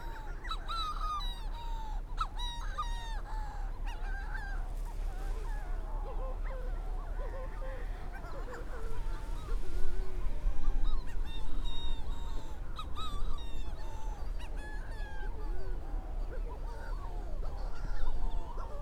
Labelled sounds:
Manx Shearwater (Puffinus puffinus)
- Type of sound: call